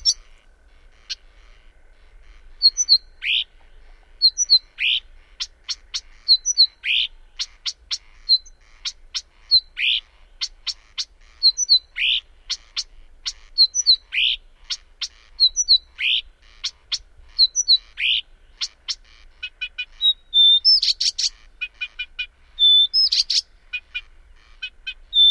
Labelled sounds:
Blyth's Reed Warbler (Acrocephalus dumetorum)
- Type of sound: song